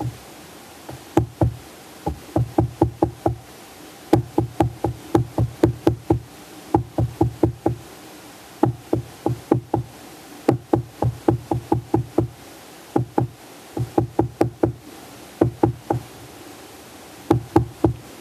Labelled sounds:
Black Woodpecker (Dryocopus martius)
- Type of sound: drumming